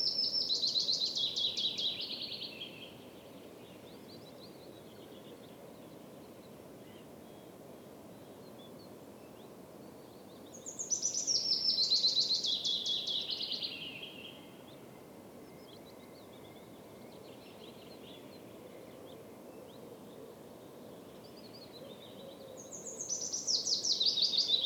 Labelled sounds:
Willow Warbler (Phylloscopus trochilus)
- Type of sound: song